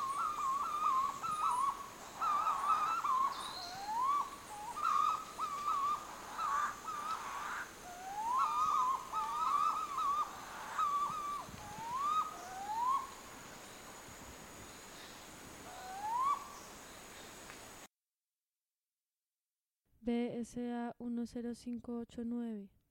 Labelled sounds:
Purple-throated Fruitcrow (Querula purpurata)